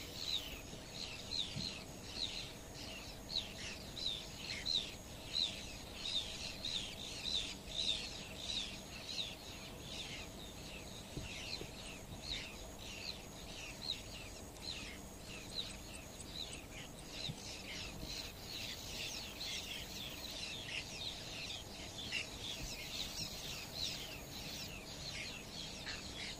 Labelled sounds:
Whiskered Tern (Chlidonias hybrida)